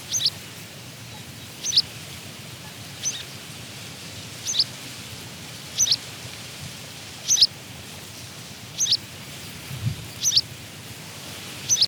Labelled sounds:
White Wagtail (Motacilla alba)
- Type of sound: call